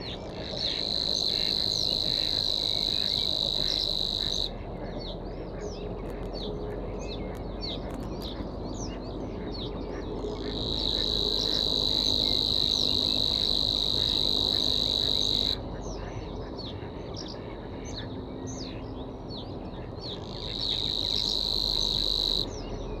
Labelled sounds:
Savi's Warbler (Locustella luscinioides)
- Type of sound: song
- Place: Mykolaiv, Mykolaivs'kyi district, Lviv Oblast, Ukraine
- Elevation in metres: 280
- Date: 2023-04-28 05:30